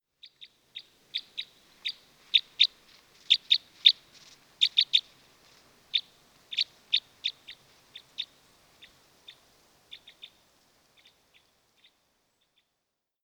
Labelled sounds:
Red Crossbill (Loxia curvirostra)
- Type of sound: flight call
- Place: Uvnäs, Falun Municipality, Dalarnas län, Sweden
- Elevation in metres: 160
- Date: 2021-12-05 10:30